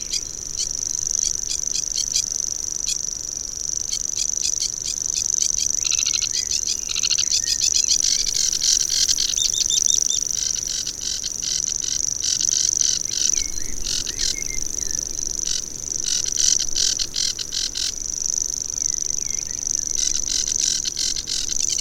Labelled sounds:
Sedge Warbler (Acrocephalus schoenobaenus)
- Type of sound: song